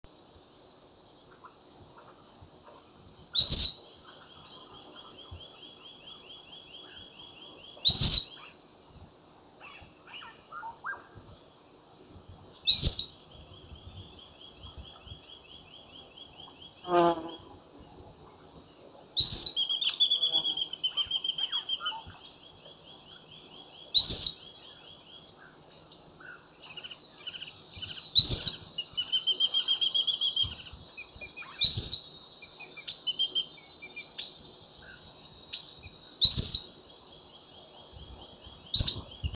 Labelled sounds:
Piratic Flycatcher (Legatus leucophaius)
- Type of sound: call
- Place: Parque Nacional da Amazonia, Itaituba, State of Pará, Brazil
- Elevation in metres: 110
- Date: 2001-08-10 09:00